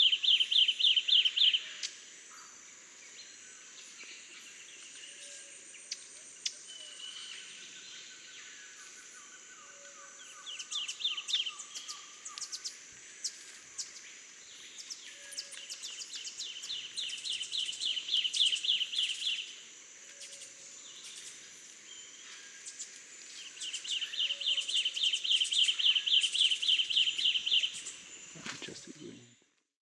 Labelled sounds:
Lemon-chested Greenlet (Hylophilus thoracicus)
- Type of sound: song